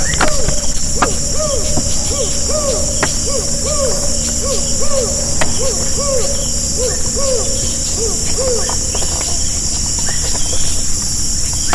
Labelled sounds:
White-crowned Hornbill (Berenicornis comatus)
- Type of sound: masl call
- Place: Kinabatangan River Sabah, Malaysia
- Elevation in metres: 30
- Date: 2015-10-12 17:30